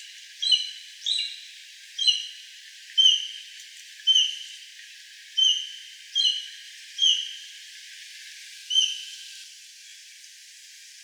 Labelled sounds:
Black-and-white Hawk-Eagle (Spizaetus melanoleucus)
- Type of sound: song